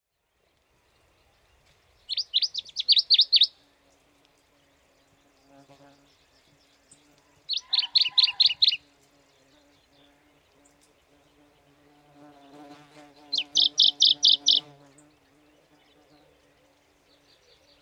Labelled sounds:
Dusky Warbler (Phylloscopus fuscatus)
- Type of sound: song
- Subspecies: fuscatus
- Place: Muraviovka Park, Russian Federation
- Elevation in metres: 120
- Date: 2016-05-31 18:20
- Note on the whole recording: short cut of song strophes at 1:14